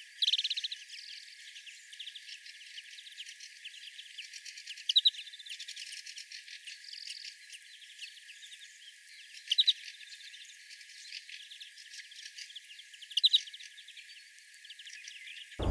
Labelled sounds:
European Greenfinch (Chloris chloris)